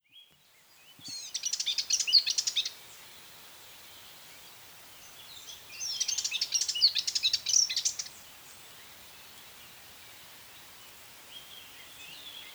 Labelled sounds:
Subalpine Warbler (Sylvia cantillans)
- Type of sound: song
- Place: Villa Passo, TE, Italy
- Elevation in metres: 600
- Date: 2018-04-28 11:30
- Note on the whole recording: Singing among bushes near a little pond, breeding ground. Same bird of XC412781 and XC412778